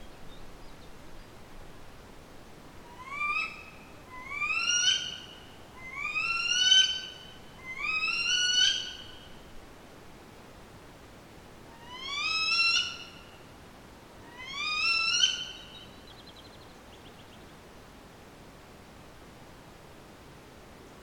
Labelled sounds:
Tawny Owl (Strix aluco)
- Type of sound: call
- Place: Great Britain (near London), Greater London, England, United Kingdom
- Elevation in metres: 70
- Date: 2020-11-30 03:30